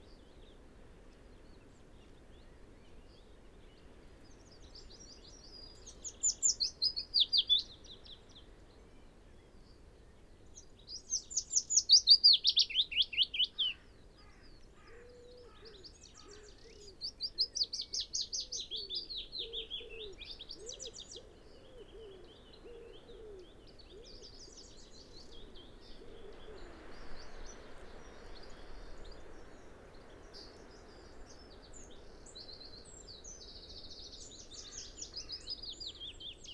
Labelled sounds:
Willow Warbler (Phylloscopus trochilus)
- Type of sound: song